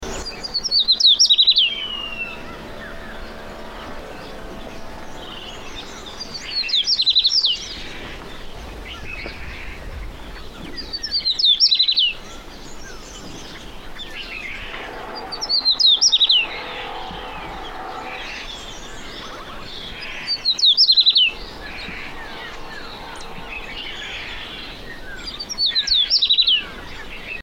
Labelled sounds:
Grey Bush Chat (Saxicola ferreus)
- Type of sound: song
- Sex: male
- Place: Pangoot, Nainital, Uttarakhand, India
- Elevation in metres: 1750
- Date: 2016-03-12 09:30